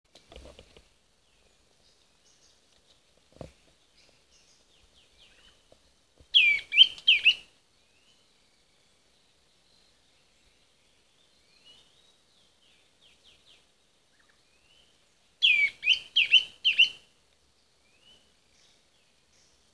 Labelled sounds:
Greenish Schiffornis (Schiffornis virescens)
- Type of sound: song
- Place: Poções, Bahia, Brazil
- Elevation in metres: 1000
- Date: 2016-10-22 09:30